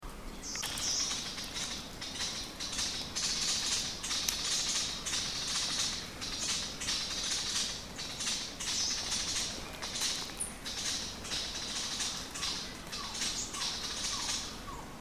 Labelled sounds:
Grey-barred Wren (Campylorhynchus megalopterus)
- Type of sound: song
- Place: Montitlán, Cuauhtémoc Municipality, Colima, Colima, Mexico
- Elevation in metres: 2000
- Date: 2021-04-17 10:00
- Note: hábitat de bosque mesófilo